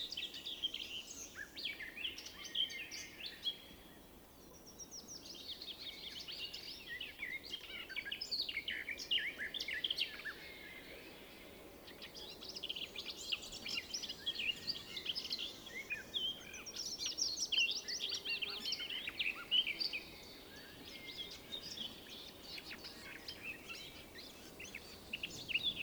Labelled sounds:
Garden Warbler (Sylvia borin)
- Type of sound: song